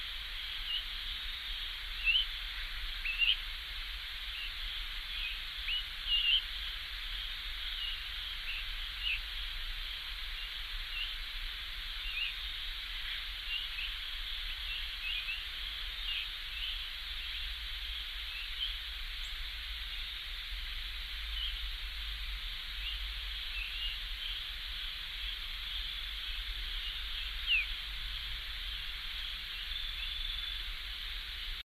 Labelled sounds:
Veery (Catharus fuscescens)
- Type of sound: flight call